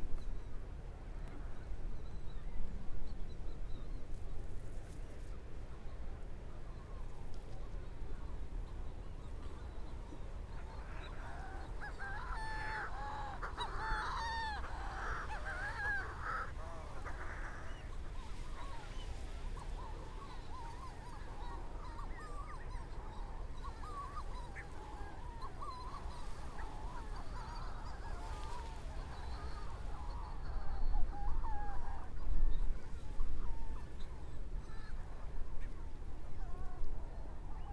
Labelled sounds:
Manx Shearwater (Puffinus puffinus)
- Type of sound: call